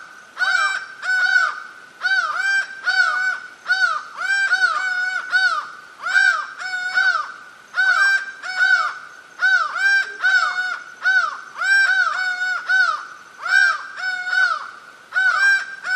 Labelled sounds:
Laughing Falcon (Herpetotheres cachinnans)